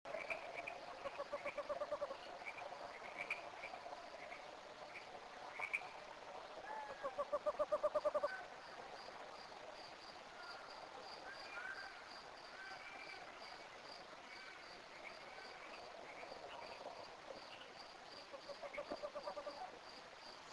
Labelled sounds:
Western Screech Owl (Megascops kennicottii)
- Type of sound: song
- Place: Putah Creek Cyn, Yolo County, CA, United States
- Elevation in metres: 40
- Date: 2011-05-15 21:00
- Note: frogs and peafowl in background